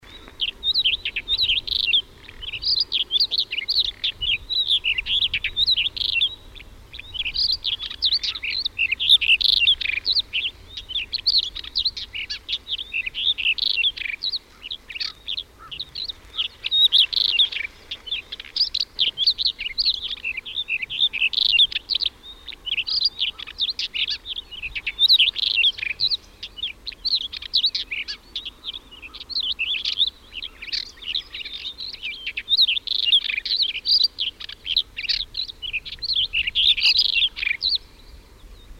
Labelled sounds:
Black Wheatear (Oenanthe leucura)
- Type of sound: song
- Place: Barranco Tabernas), Almería, Andalucía, Spain
- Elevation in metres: 380